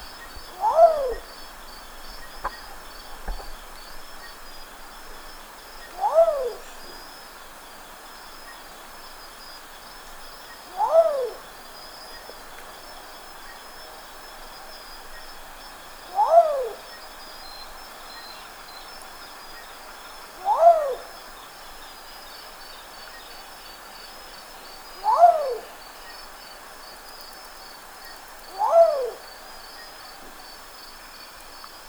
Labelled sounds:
Long-tailed Potoo (Nyctibius aethereus)
- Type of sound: canto